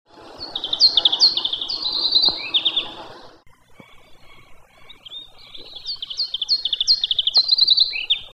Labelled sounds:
Taiga Flycatcher (Ficedula albicilla)
- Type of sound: song
- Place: Kamchatka Peninsula, Zhupanova River mouth, Russian Federation
- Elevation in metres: 6
- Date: 1997-06-13